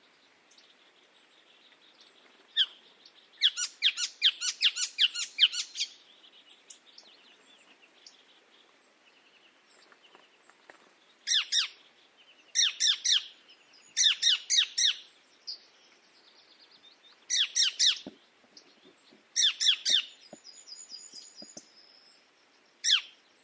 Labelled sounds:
Icterine Warbler (Hippolais icterina)
- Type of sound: song